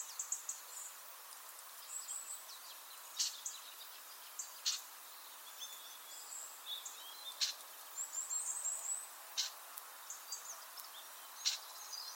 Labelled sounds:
Eurasian Reed Warbler (Acrocephalus scirpaceus)
- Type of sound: call